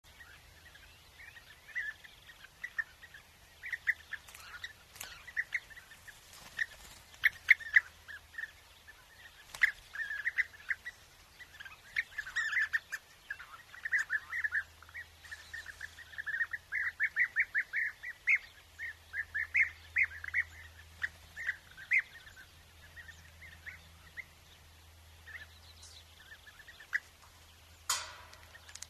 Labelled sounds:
European Bee-eater (Merops apiaster)
- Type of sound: call, flight call
- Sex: female, male
- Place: espartinas, sevilla, andalucía, Spain
- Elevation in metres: 140
- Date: 2017-05-14
- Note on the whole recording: Parte 7 de 12. Colonia de abejarucos en un talud arenoso al pie de una alambrada la cual utilizan las aves para procesar las abejas que capturan y extraer el aguijón. En el momento de la grabación las aves estaban pleno proceso de cortejo